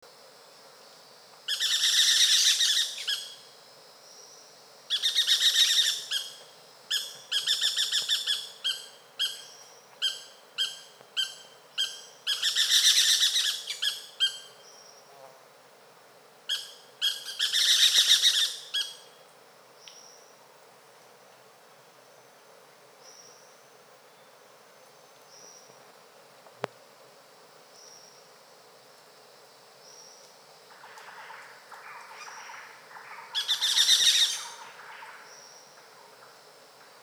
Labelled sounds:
White-eared Parakeet (Pyrrhura leucotis)
- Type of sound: song
- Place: Reserva Biológica de Sooretama, ES, Brazil
- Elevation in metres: 60
- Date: 2021-04-10 06:30